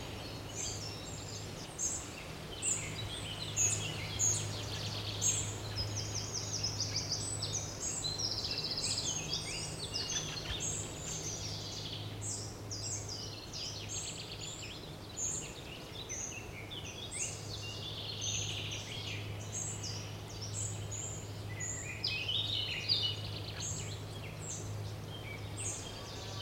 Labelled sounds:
Spotted Flycatcher (Muscicapa striata)
- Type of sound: song
- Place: Castricum, Castricum, Noord-Holland, Netherlands
- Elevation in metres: 20
- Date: 2017-06-11 10:00